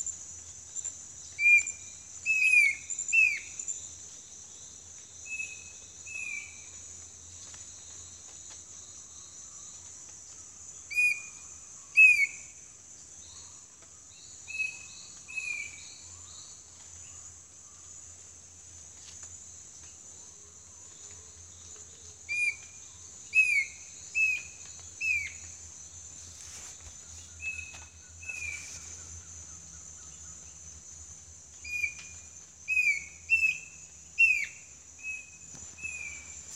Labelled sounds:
Chestnut-backed Antbird (Poliocrania exsul)
- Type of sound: call